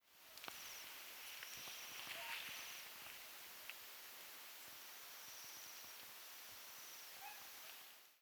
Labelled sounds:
Bohemian Waxwing (Bombycilla garrulus)
- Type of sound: call
- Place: Gmina Żmigród, Powiat trzebnicki, Województwo dolnośląskie, Poland
- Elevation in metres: 90
- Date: 2019-12-29 12:30
- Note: Comments: Flock of 13 birds making a short stop on a tree top. Recording modifications: High-pass filter 1000 Hz, 6dB using Audacity. Recorded using LS-P1 Habitat (inc. vegetation and level): Reed-beds surrounding a fish pond. Bird located atop a tree. Behaviour: Birds stopped for about a minute on a tree and flew away. Sex (with ID cues): N/A. Weather and other conditions: Cloudy afternoon. Comments on other birds: Whooper swan calling in the background throughout